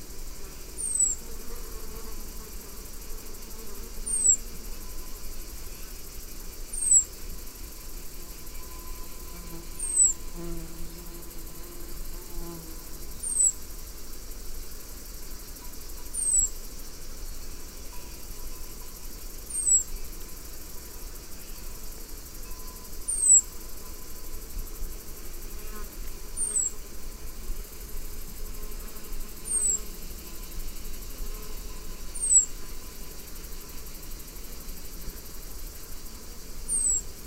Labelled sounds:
Cirl Bunting (Emberiza cirlus)
- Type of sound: call